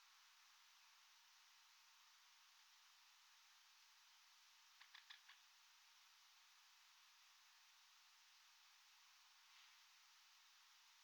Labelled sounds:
Common Moorhen (Gallinula chloropus)
- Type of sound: nocturnal flight call
- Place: Garraf (near Vilanova i la Geltrú), Barcelona, Catalunya, Spain
- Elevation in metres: 20
- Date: 2020-03-19 23:30